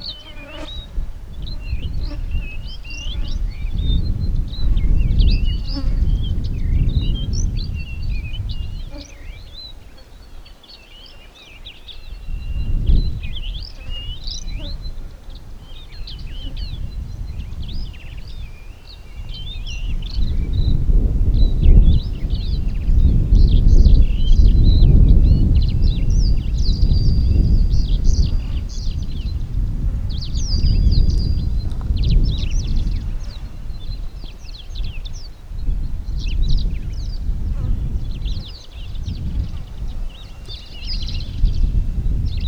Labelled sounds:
Melodious Lark (Mirafra cheniana)